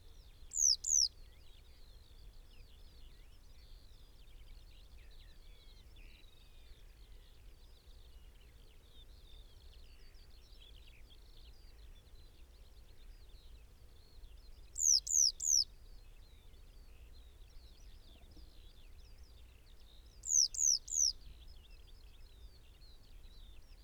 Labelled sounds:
Western Yellow Wagtail (Motacilla flava)